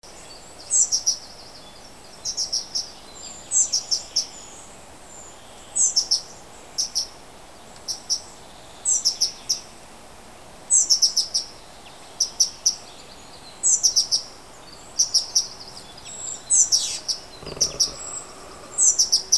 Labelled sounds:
Spotted Flycatcher (Muscicapa striata)
- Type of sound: alarm call
- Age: adult
- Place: Station Lunda, Uppsala län, Sweden
- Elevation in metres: 20
- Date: 2021-07-02 04:00
- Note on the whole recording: Parent bird giving alarm call for human close to nest with 5 younglings in it